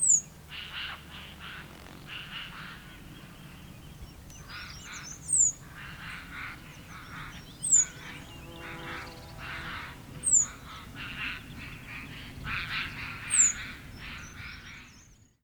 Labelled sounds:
Cirl Bunting (Emberiza cirlus)
- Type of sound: call